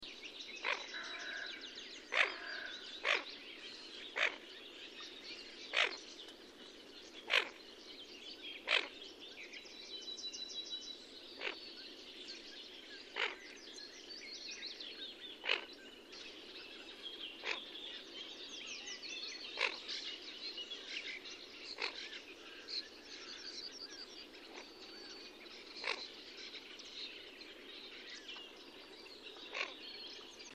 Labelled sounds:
Common Goldeneye (Bucephala clangula)
- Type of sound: alarm call
- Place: Krogstorpsdammen, Mölltorp, Västergötland, Sweden
- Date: 2007-05-02
- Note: Female with chicks